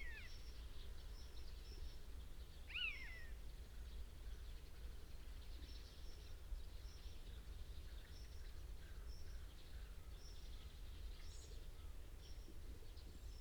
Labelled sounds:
Common Buzzard (Buteo buteo)